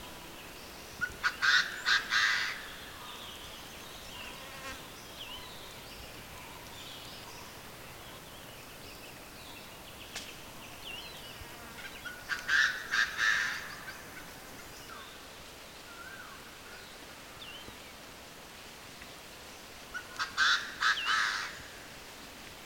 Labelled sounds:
Chinese Francolin (Francolinus pintadeanus)
- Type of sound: song
- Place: Sabsadao Station, Thablan National Park, Thailand
- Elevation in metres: 280
- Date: 2014-03-11 09:30
- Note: Two birds in grasses in open forest with tall trees east of ranger station